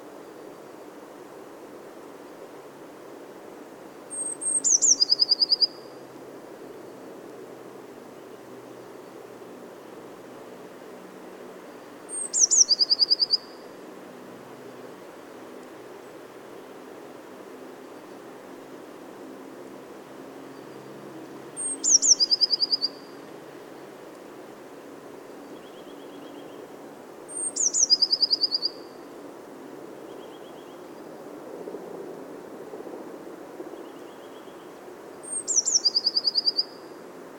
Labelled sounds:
Eurasian Blue Tit (Cyanistes caeruleus)
- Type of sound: song